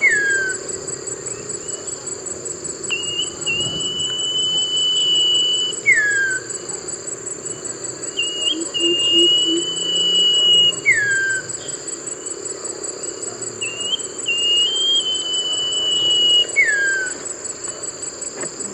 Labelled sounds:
Common Iora (Aegithina tiphia)
- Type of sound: song